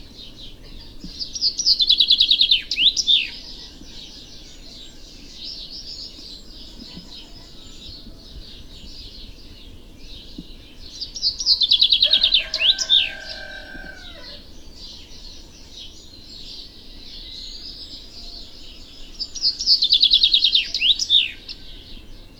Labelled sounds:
Common Chaffinch (Fringilla coelebs)
- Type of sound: call
- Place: Ordizan, Hautes-Pyrénées, Languedoc-Roussillon Midi-Pyrénées, France
- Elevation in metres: 500
- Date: 2016-05-23 06:30
- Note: Recorded with Tascam DR05 and amplified parabole Wildtronics, mono model - Normalized with Audacity - Habitat : in oaks in open land